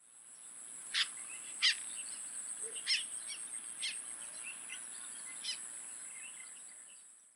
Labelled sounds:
Pin-tailed Snipe (Gallinago stenura)
- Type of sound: flight call
- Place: Ch'reav, Siem Reap, Cambodia
- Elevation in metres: 10
- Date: 2022-10-20 07:30